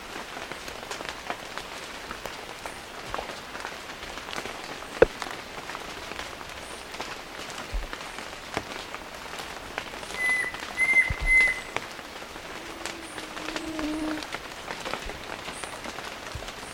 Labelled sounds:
White-bellied Antpitta (Grallaria hypoleuca)